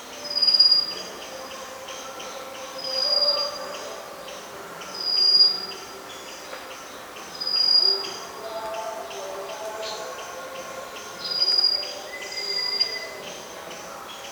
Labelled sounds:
Rufous-faced Warbler (Abroscopus albogularis)
- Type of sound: song